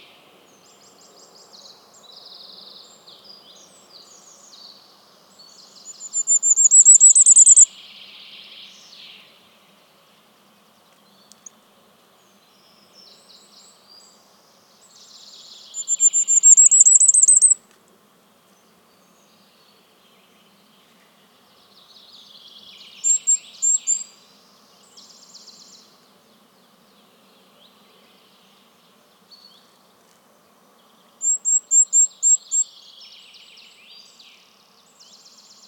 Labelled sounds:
Common Firecrest (Regulus ignicapilla)